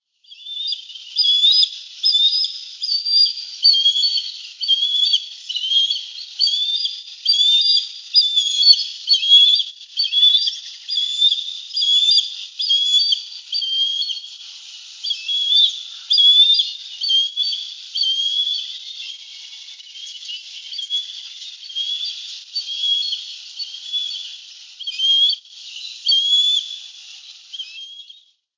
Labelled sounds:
Eastern Osprey (Pandion cristatus)
- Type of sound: flight call
- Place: East Ballina, New South Wales, Australia
- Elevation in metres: 0
- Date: 2015-05-26 15:00
- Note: Pair in flight, although it seemed to be just one bird calling and possibly holding a fish